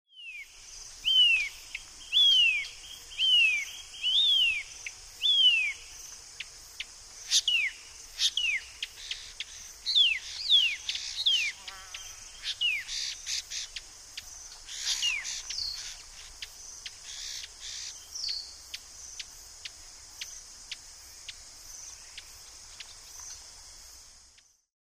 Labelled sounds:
Blue Cuckooshrike (Cyanograucalus azureus)
- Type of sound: call
- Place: Bobiri Butterfly Reserve, Ghana
- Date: 2022-03-12 16:30